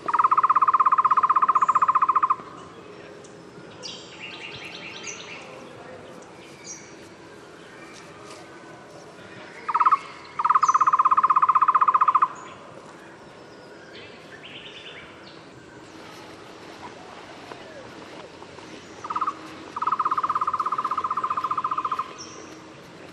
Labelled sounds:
Flame-fronted Barbet (Psilopogon armillaris)
- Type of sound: song